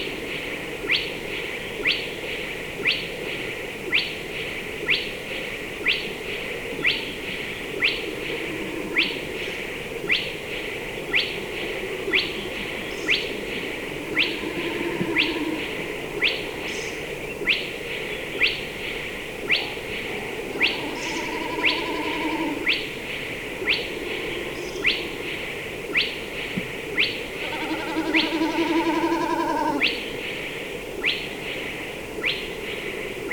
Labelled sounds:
Spotted Crake (Porzana porzana)
- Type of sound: song